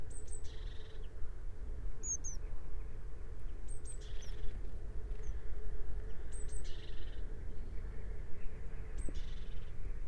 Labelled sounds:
Great Tit (Parus major)
- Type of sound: call
- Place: Ryedale District (near West Lutton), North Yorkshire, England, United Kingdom
- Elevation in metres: 100
- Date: 2016-12-20 08:28